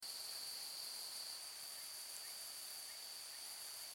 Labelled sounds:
Pied Avocet (Recurvirostra avosetta)
- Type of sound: flight call, nocturnal flight call
- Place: Herbignac, Loire-Atlantique, Pays de la Loire, France
- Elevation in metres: 0
- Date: 2020-08-17 23:30
- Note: En arrière plan. Background